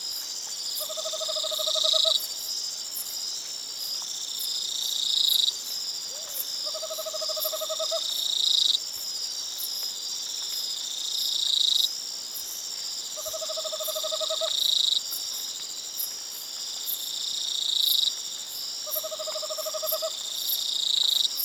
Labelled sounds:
Tropical Screech Owl (Megascops choliba)
- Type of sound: song